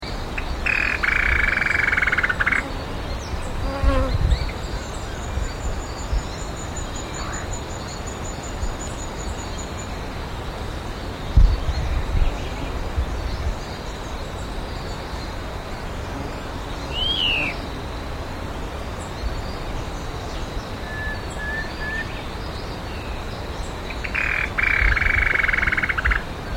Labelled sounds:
Ochre-faced Tody-Flycatcher (Poecilotriccus plumbeiceps)
- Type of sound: call
- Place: Zongo Valley, La Paz, Bolivia
- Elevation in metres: 2000
- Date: 1997-10-12 9:42
- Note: After playback. At 2030 m